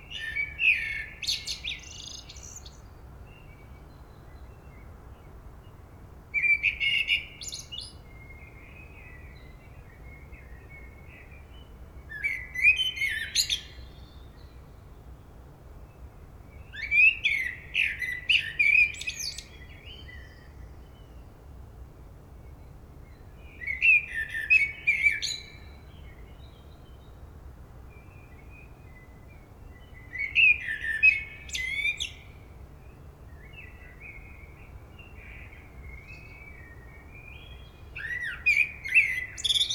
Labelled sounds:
Common Blackbird (Turdus merula)
- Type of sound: song